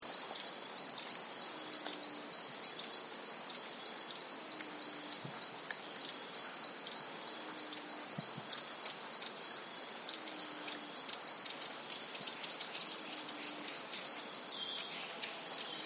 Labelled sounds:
Green-and-gold Tanager (Tangara schrankii)
- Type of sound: call
- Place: Hotel El Puente, Villa Tunari, Cochabamba, Bolivia
- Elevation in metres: 350
- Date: 1996-09-17 17:17
- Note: 6 km south of the hotel, at 500 m. Score for series of calls